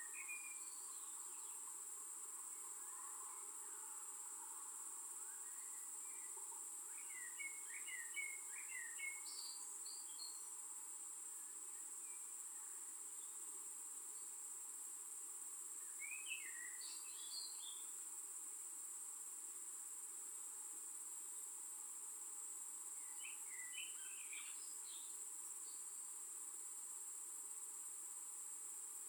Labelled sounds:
Common Blackbird (Turdus merula)
- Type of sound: song